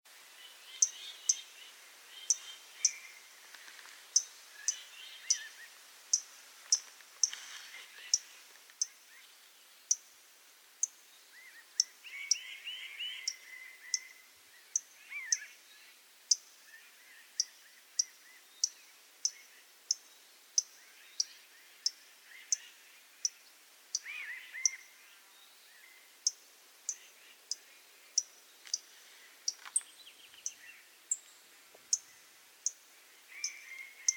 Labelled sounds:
Dark-eyed Junco (Junco hyemalis)
- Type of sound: call
- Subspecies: townsendi
- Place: La Corona Arriba, Sierra San Pedro Martir, Baja California, Mexico
- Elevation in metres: 2300
- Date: 2001-06-15 08:05